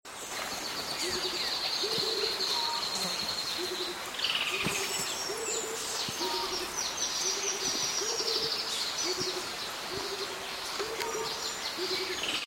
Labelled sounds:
Rufous Motmot (Baryphthengus martii)
- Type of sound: song
- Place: Valle Waraská, Honduras
- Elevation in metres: 600
- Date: 2019-03-26 08:30